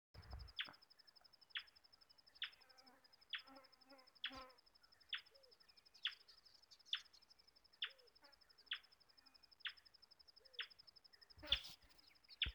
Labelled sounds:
Grey Wren-Warbler (Calamonastes simplex)
- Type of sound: call
- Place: tawi conservancy, amboseli, Kenya
- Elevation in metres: 1200
- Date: 2017-06-06 08:28
- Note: bird calling on a tree